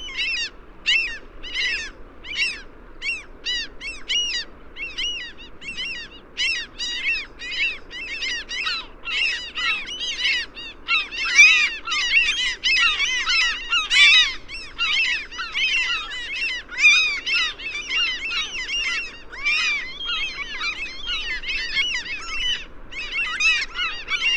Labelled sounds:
Common Gull (Larus canus)